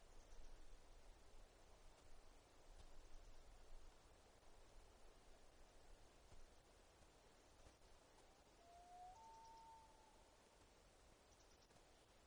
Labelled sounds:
Common Loon (Gavia immer)
- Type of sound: call
- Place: Nutuvukti Lake North, Alaska, United States
- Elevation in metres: 206
- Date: 2014-07-13